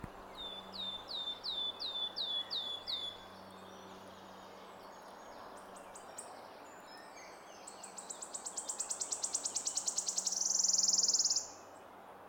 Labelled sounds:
Wood Warbler (Phylloscopus sibilatrix)
- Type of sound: call, song
- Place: Arrondissement de Bernay (near Caorches-Saint-Nicolas), Eure, Normandie, France
- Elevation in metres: 120
- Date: 2021-05-16 11:00